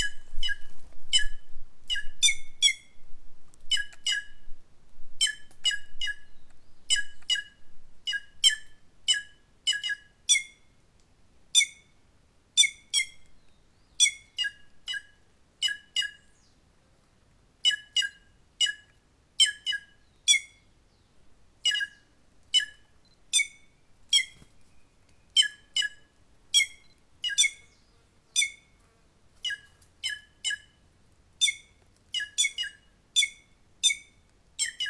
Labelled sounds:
White-naped Jay (Cyanocorax cyanopogon)
- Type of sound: song